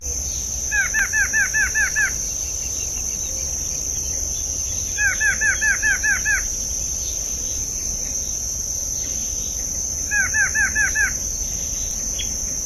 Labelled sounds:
Variable Antshrike (Thamnophilus caerulescens)
- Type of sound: song
- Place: Cebollatí, Rocha, Uruguay
- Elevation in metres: 10
- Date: 2014-01-21 07:00